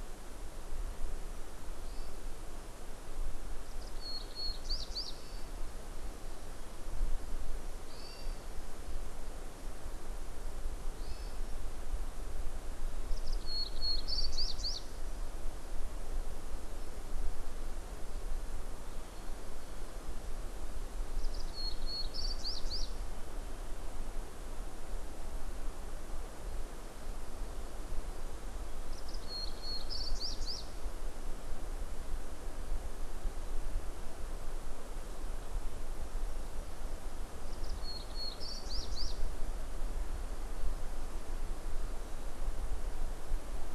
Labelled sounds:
Townsend's Warbler (Setophaga townsendi)
- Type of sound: song